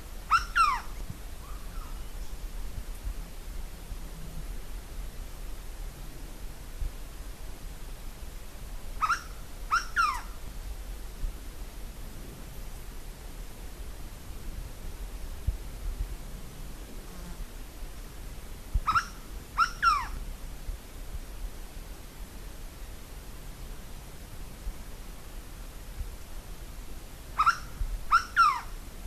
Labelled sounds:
Hooded Berryeater (Carpornis cucullata)
- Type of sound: song